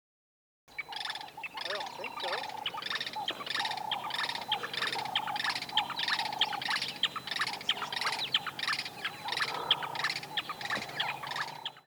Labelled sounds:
Usambiro Barbet (Trachyphonus usambiro)
- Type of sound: song
- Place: Narok County, Kenya
- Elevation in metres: 1800
- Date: 2017-03-23 07:30